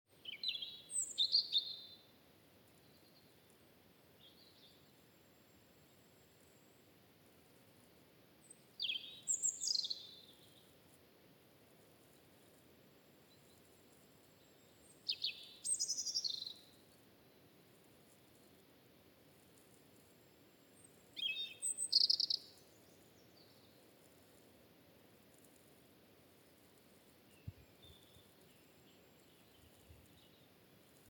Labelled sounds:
European Robin (Erithacus rubecula)
- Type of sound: song
- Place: San Giovanni in Fiore, Province of Cosenza, Calabria, Italy
- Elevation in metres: 1600
- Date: 2023-05-19 12:22